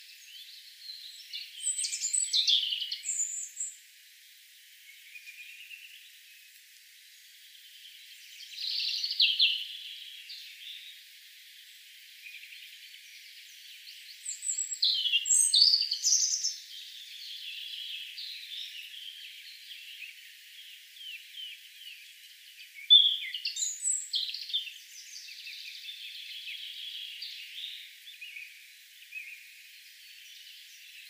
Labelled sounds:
European Robin (Erithacus rubecula)
- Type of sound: song